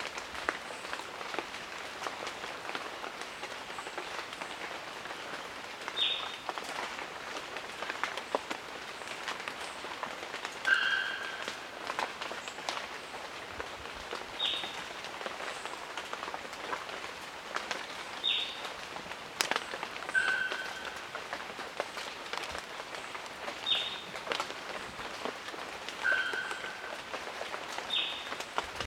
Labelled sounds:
Rufous-capped Antthrush (Formicarius colma)
- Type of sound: call